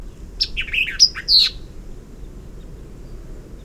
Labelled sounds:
Thick-billed Vireo (Vireo crassirostris)
- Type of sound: song
- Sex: male
- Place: San Salvador, Bahamas
- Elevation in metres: 0
- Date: 2011-11-27